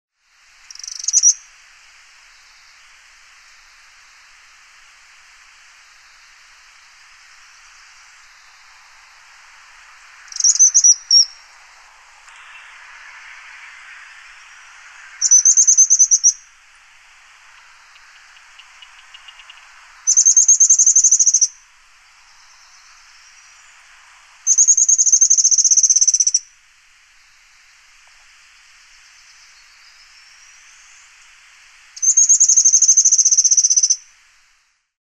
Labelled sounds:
White-browed Spinetail (Hellmayrea gularis)
- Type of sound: song
- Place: Páramo del Zumbador, Tachira, Venezuela
- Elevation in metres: 2500
- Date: 1996-12-19 06:00
- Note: ID certainty 100%. (Archiv. tape 49 side A track 16 seq. A)